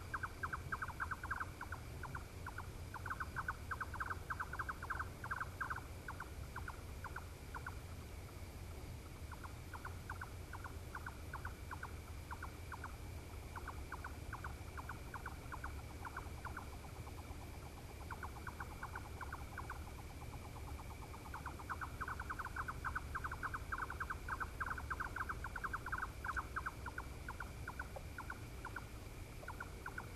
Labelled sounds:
Red-necked Nightjar (Caprimulgus ruficollis)